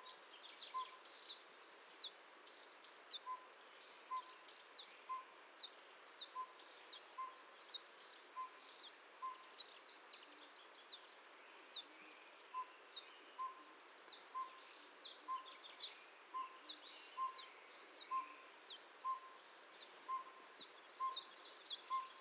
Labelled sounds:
Northern Pygmy Owl (Glaucidium californicum)
- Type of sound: song